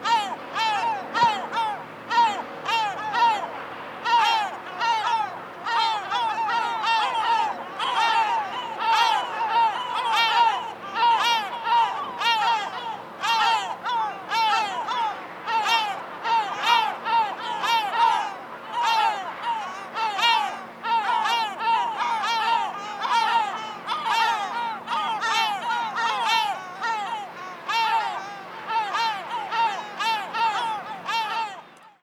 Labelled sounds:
Yellow-legged Gull (Larus michahellis)
- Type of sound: call
- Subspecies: michahellis
- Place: Marseille, Bouches-du-Rhône, Provence-Alpes-Côte d'Azur, France
- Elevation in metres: 0
- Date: 2015-12-05 16:45
- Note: Territorial birds calling from the ground. High-pass filter (500Hz, -6dB)